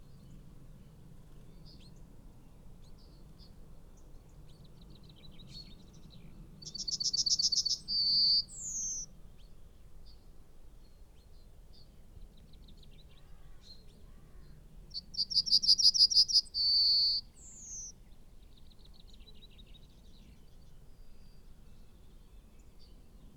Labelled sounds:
Yellowhammer (Emberiza citrinella)
- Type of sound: song